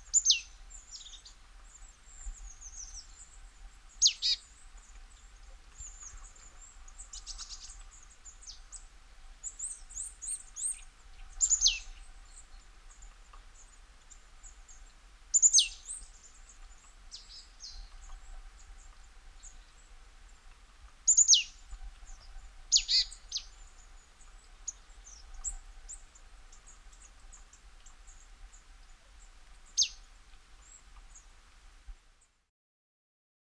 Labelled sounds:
Marsh Tit (Poecile palustris)
- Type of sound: call